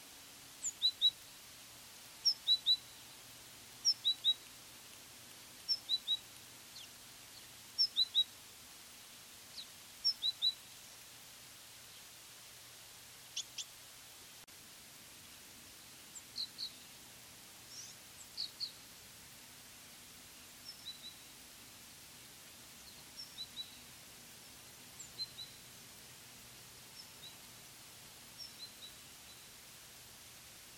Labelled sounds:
Great Tit (Parus major)
- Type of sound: call